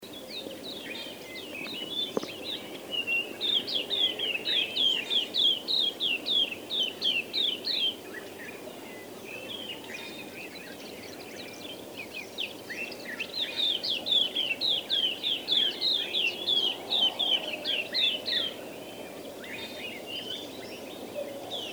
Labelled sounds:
Cape White-eye (Zosterops virens)
- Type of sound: song
- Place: Gustav Klingbiel, Lydenburg, Mpumalanga, South Africa
- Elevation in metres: 1500
- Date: 2016-02-24 06:00